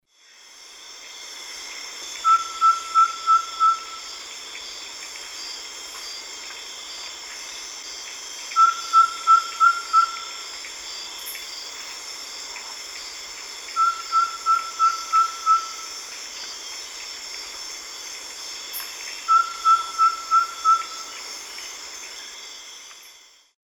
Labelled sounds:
Central American Pygmy Owl (Glaucidium griseiceps)
- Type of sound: song
- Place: Esmeraldas: Charco Vicente, Río San Miguel, Cotacachi-Cayapas Ecological Reserve, Ecuador
- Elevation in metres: 110